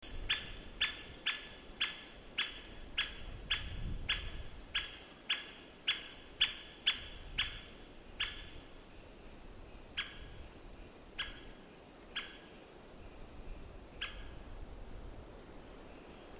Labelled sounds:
White-backed Woodpecker (Dendrocopos leucotos)
- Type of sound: agitated bird, call
- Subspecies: leucotos
- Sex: male
- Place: Bukk Hills, Hungary
- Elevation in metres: 500
- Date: 2013-04-21 10:30
- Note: No modifications to recording. Secondary growth broadleaved forest mainly with beech and hornbeam. Bird mid-level in tree. Male on edge of territory with another neighbouring pair nearby